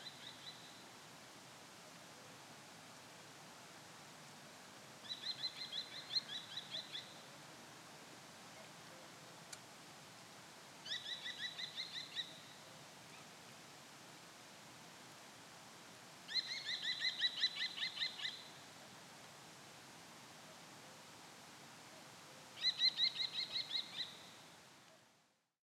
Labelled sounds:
Common Kestrel (Falco tinnunculus)
- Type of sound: call